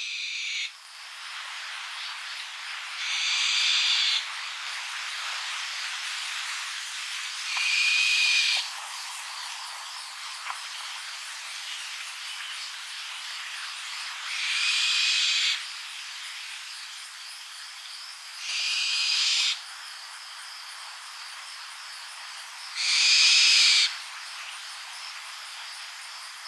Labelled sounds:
Western Barn Owl (Tyto alba)